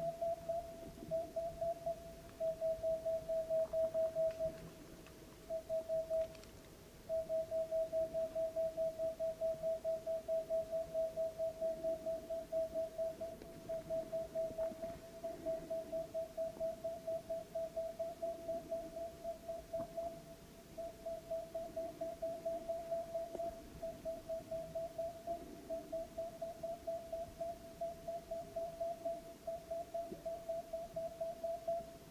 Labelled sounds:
Boreal Owl (Aegolius funereus)